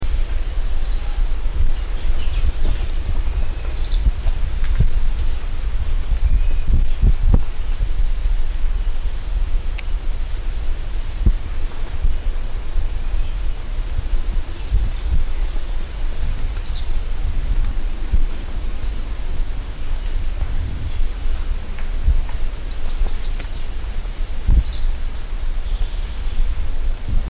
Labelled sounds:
Red-faced Spinetail (Cranioleuca erythrops)
- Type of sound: song
- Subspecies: erythrops
- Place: Milpe, Pichincha, Ecuador
- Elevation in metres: 1100
- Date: 2006-03-31 8:30